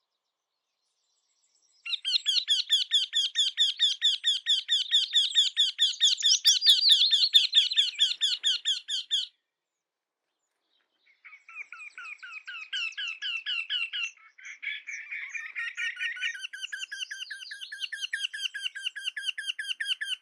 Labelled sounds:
Eurasian Wryneck (Jynx torquilla)
- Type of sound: duet, song
- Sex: female, male
- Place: Saint-Pierre, Jura, Bourgogne-Franche-Comté, France
- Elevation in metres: 900
- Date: 2021-04-20 06:30